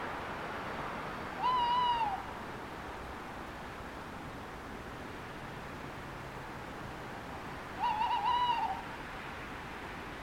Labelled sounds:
Tawny Owl (Strix aluco)
- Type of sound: song
- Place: Great Britain (near London), Greater London, England, United Kingdom
- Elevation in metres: 70
- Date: 2020-11-26 18:17